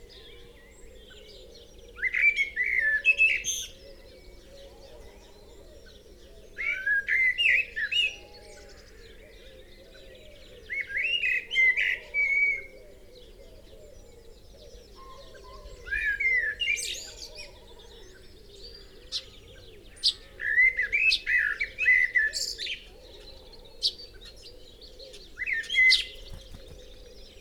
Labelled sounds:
Common Blackbird (Turdus merula)
- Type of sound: song
- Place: Ryedale District (near Helperthorpe), North Yorkshire, England, United Kingdom
- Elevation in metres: 80
- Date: 2013-05-25 05:03